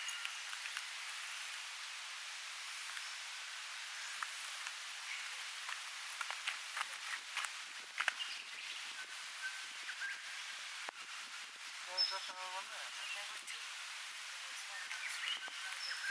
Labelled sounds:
Grey Shrikethrush (Colluricincla harmonica)
- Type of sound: song